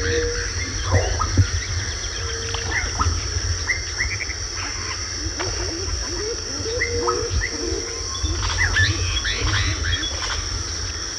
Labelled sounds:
Capped Heron (Pilherodius pileatus)
- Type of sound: call